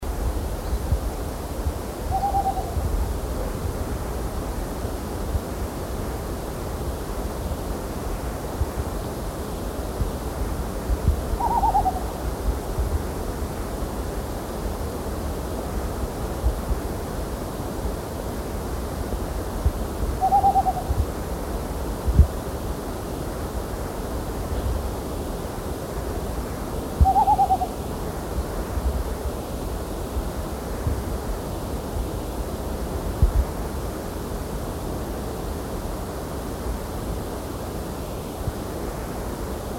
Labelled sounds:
White-throated Screech Owl (Megascops albogularis)
- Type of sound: duet
- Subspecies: albogularis
- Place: Morona-Santiago: PN Sangay, Ecuador
- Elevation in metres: 2635
- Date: 2006-09-09 05:20